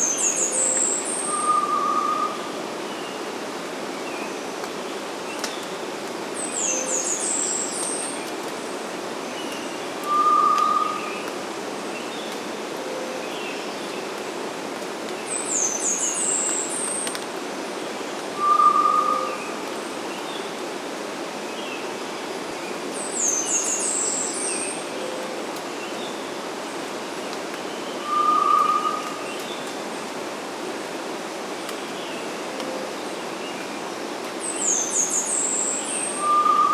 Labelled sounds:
Grey Tinamou (Tinamus tao)
- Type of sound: song